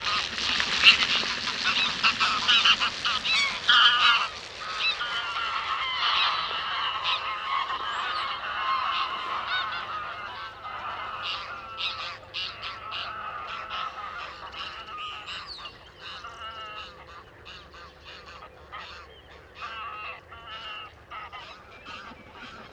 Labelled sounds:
Greylag Goose (Anser anser)
- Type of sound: call, flight call
- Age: adult
- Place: Comarca de Ávila (near El Oso), Ávila, Castilla y León, Spain
- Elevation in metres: 900
- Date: 2023-12-11 18:00
- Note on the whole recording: Flock of gooses feeding next to a lagoon. Suddenly they fly away